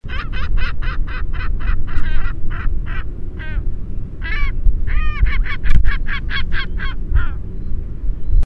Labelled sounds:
Kelp Gull (Larus dominicanus)
- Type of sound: call
- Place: desembocadura del rio Maipo, Chile
- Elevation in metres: 0
- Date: 2006-03-11